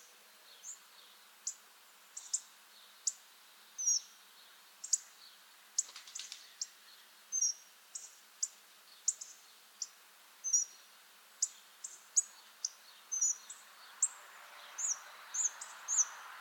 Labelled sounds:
Hawfinch (Coccothraustes coccothraustes)
- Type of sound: call